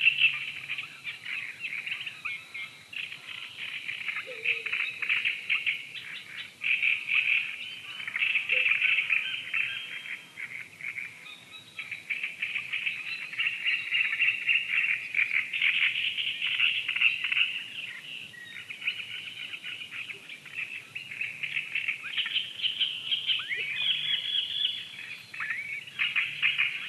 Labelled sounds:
Great Reed Warbler (Acrocephalus arundinaceus)
- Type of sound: song